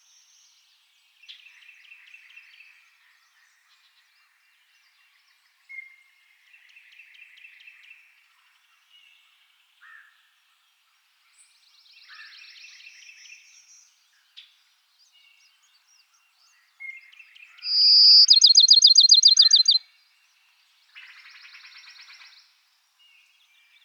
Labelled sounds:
Bachman's Sparrow (Peucaea aestivalis)
- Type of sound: song